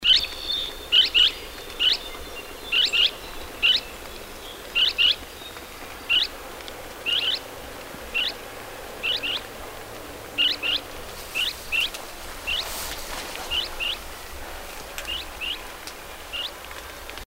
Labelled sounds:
Barred Parakeet (Bolborhynchus lineola)
- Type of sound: flight call
- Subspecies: lineola
- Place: Finca Las Nubes, overlook 2, Guatemala
- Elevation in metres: 1500
- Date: 2013-03-07 08:30